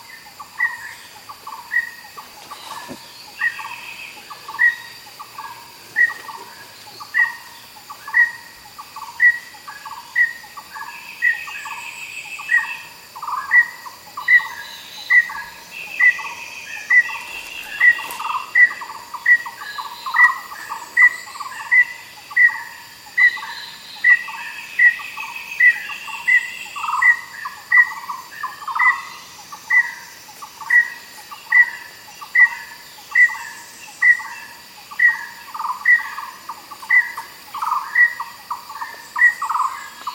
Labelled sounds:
Blue-eared Barbet (Psilopogon duvaucelii)
- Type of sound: call